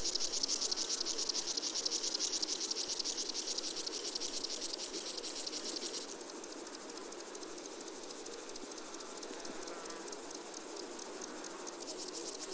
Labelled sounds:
Chorthippus apricarius
- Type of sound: calling song